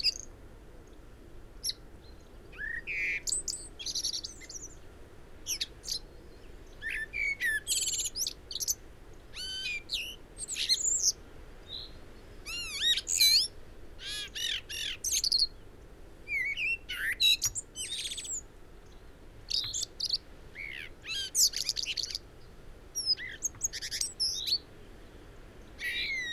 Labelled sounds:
Common Blackbird (Turdus merula)
- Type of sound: song